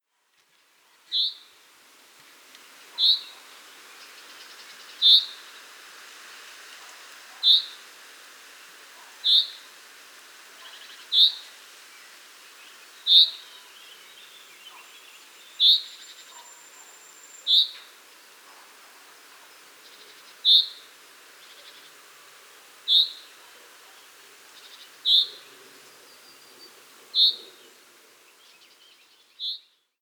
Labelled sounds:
Common Chaffinch (Fringilla coelebs)
- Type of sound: call
- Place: Avesa, Verona, Veneto, Italy
- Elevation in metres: 100
- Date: 2015-04-19 09:00